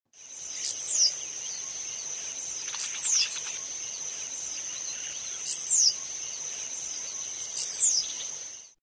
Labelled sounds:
Blue-black Grassquit (Volatinia jacarina)
- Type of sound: call
- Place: El Rama, Nicaragua
- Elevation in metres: 0